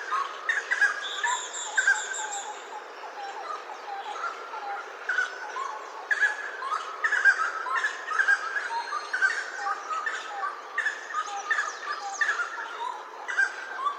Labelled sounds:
Grey-cowled Wood Rail (Aramides cajaneus)
- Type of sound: song